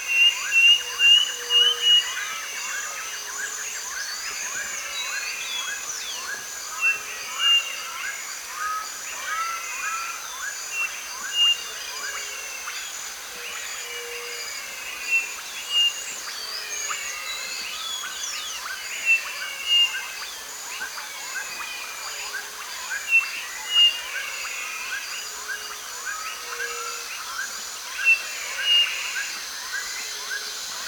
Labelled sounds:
Striped Cuckoo (Tapera naevia)